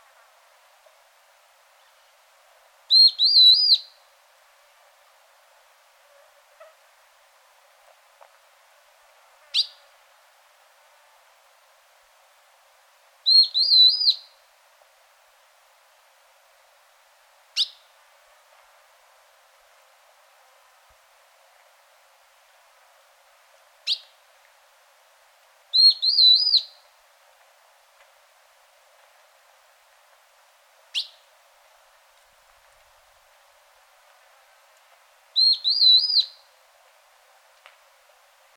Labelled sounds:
Stripe-backed Antbird (Myrmorchilus strigilatus)
- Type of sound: song